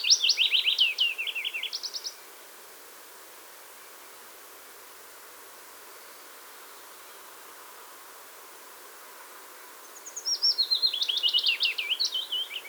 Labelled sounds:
Willow Warbler (Phylloscopus trochilus)
- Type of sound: song